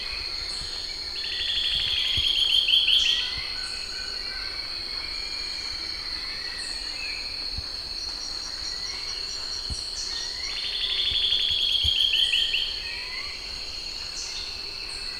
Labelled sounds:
Black-tailed Leaftosser (Sclerurus caudacutus)
- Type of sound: song
- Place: Caracaraí, Roraima, Brazil
- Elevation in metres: 100
- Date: 2016-01-21 08:00